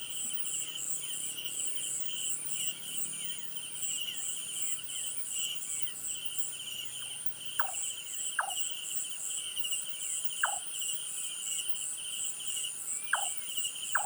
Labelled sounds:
Large-tailed Nightjar (Caprimulgus macrurus)
- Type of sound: song